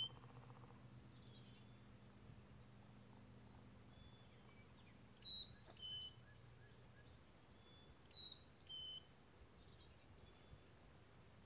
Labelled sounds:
Carolina Chickadee (Poecile carolinensis)